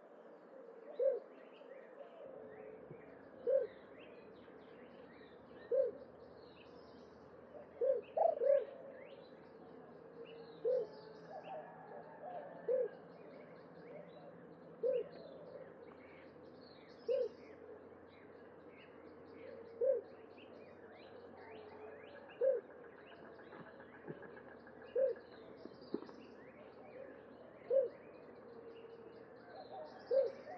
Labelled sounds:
Russet-crowned Motmot (Momotus mexicanus)
- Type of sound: call